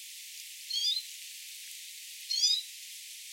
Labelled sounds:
Lesser Redpoll (Acanthis cabaret)
- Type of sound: call
- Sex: female
- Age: adult
- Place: Gaschurn (near Partenen), Bludenz, Vorarlberg, Austria
- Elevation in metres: 2100
- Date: 2020-08-06